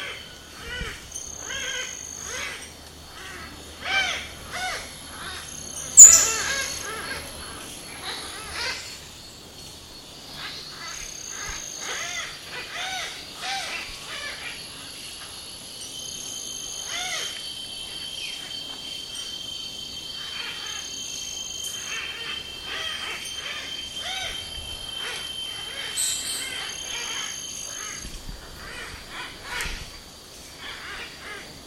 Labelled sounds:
Guianan Cock-of-the-rock (Rupicola rupicola)